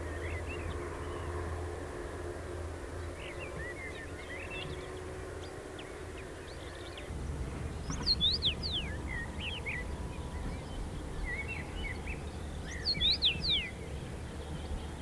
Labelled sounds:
Common Rosefinch (Carpodacus erythrinus)
- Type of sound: song